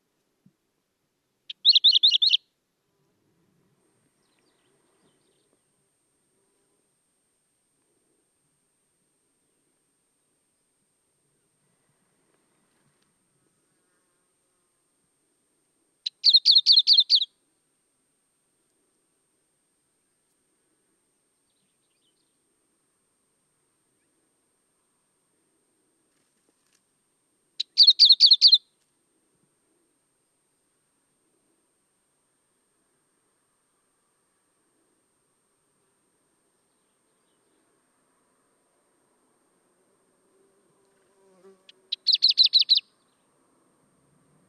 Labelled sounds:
Sulphur-bellied Warbler (Phylloscopus griseolus)
- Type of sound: song